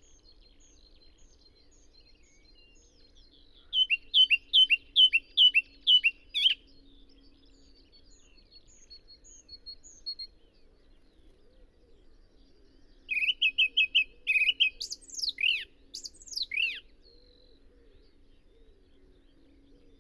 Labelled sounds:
Song Thrush (Turdus philomelos)
- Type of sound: song